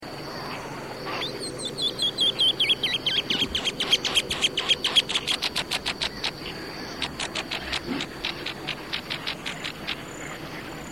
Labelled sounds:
Amazon Kingfisher (Chloroceryle amazona)
- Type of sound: call, song
- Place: Flor d'Oro, Noel Kempff Mercado NP, Santa Cruz, Bolivia
- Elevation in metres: 200
- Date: 1993-04-08 6:05
- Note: While flying low over the water, tilting rapidly to the left and right